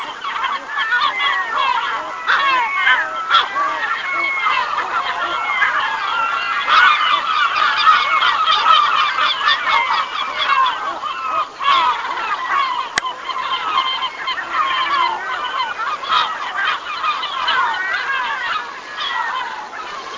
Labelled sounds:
Yellow-legged Gull (Larus michahellis)
- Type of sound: song
- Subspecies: lusitanius
- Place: São Pedro (near Peniche), Leiria, Portugal
- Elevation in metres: 10
- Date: 2018-07-20 17:00